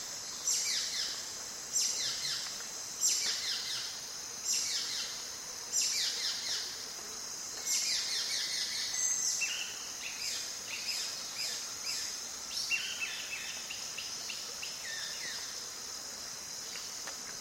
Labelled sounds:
Carmiol's Tanager (Chlorothraupis carmioli)
- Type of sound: call
- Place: Chile, South of SiksaTingni, Honduras
- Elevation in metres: 150
- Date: 2017-05-13 07:00